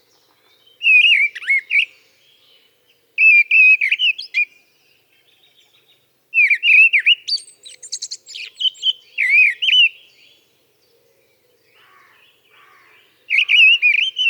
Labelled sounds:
Mistle Thrush (Turdus viscivorus)
- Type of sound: song